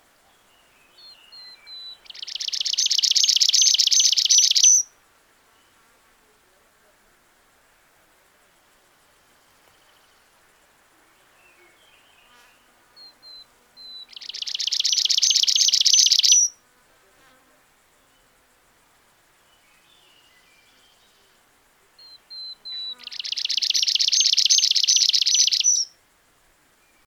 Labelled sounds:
Cinnamon Bracken Warbler (Bradypterus cinnamomeus)
- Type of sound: song